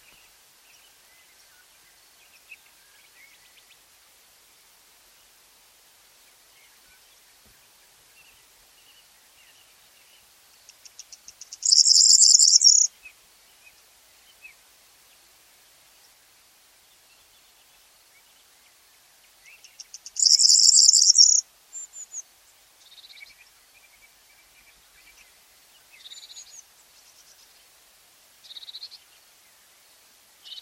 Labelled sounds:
Corn Bunting (Emberiza calandra)
- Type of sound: song